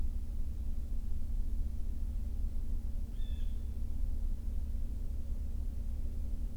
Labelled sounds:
Blue Jay (Cyanocitta cristata)
- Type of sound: nocturnal flight call
- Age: adult
- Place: Municipality Of Leamington (near Wheatley), Essex County, Ontario, Canada
- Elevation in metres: 180
- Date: 2023-05-13 03:49